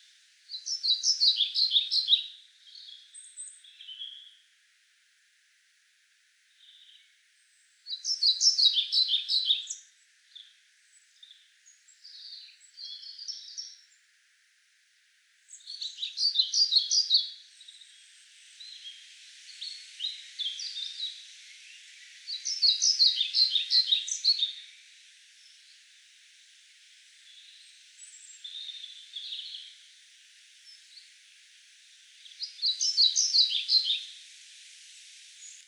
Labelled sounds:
European Pied Flycatcher (Ficedula hypoleuca)
- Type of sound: song